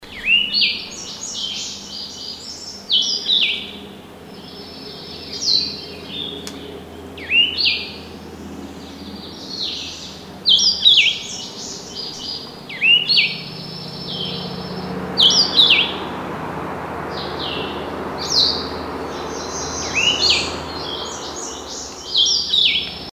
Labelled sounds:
Blue-headed Vireo (Vireo solitarius)
- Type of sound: song
- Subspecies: alticola
- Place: Cherohala Skyway, North River Rd, Cherokee National Forest, North Carolina, United States
- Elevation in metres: 1000
- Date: 2012-06-04